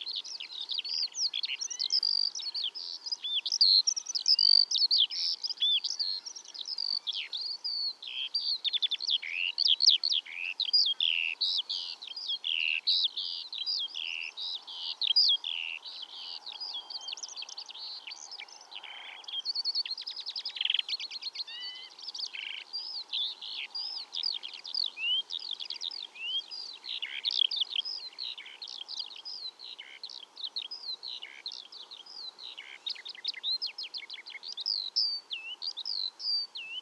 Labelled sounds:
Eurasian Skylark (Alauda arvensis)
- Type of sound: song